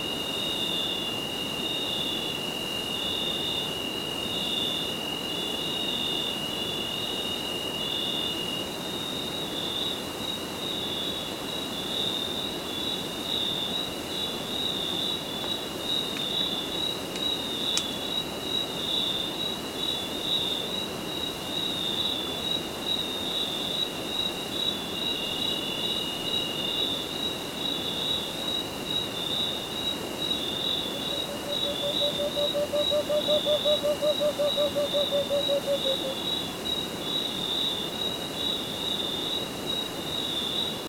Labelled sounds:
Rufescent Screech Owl (Megascops ingens)
- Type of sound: song